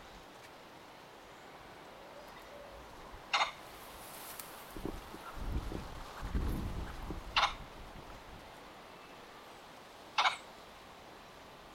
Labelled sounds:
Common Pheasant (Phasianus colchicus)
- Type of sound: call